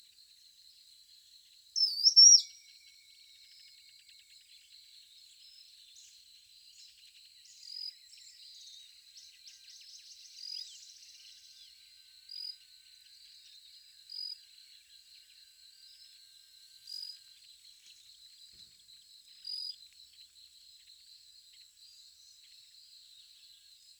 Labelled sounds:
Greenish Elaenia (Myiopagis viridicata)
- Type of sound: song
- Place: Guadalupe Hidalgo, Soledad Etla, Oaxaca, Mexico
- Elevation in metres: 1600
- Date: 2022-06-16 09:18